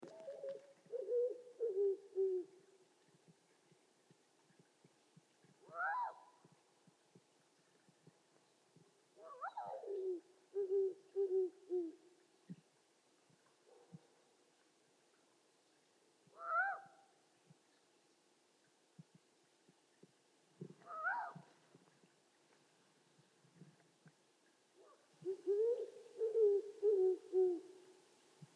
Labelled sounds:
Great Horned Owl (Bubo virginianus)
- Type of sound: begging call, song
- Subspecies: pallescens
- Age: adult, juvenile, uncertain
- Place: Portal, Arizona, United States
- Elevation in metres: 1400
- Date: 2020-11-07 06:07
- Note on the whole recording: not seen; two birds; at first downstream, one calling like begging calls, the other singing an odd song; then after 1:55 presumably the same birds started upstream with crazy duet of typical song and odd song (subsong? courtship song?), and then calls by one and typical song from the other; calls became even farther away toward the end